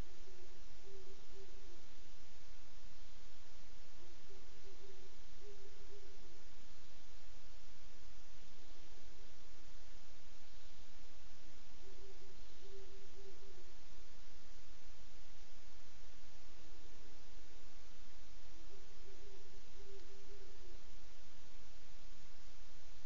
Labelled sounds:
Great Horned Owl (Bubo virginianus)
- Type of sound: song